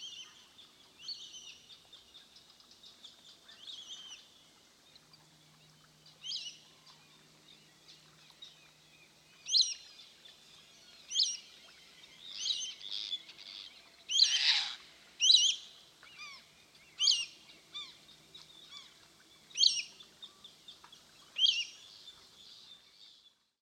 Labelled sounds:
Caspian Tern (Hydroprogne caspia)